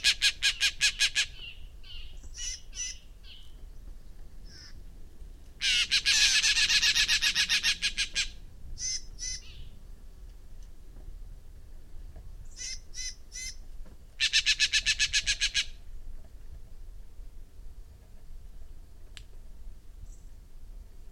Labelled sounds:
Green Jay (Cyanocorax luxuosus)